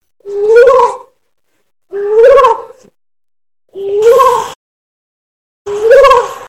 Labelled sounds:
Mottled Wood Owl (Strix ocellata)
- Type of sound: call
- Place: Tirunelveli (near Sengalakurichi), Tamil Nadu, India
- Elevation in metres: 170
- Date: 2023-03-01 19:30
- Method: in the hand
- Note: The recording has been enhanced by increasing the volume and removing the background sound of music. Habitat: Forest. The owl was on a tree 3-4m from the ground and about 20m from the recording device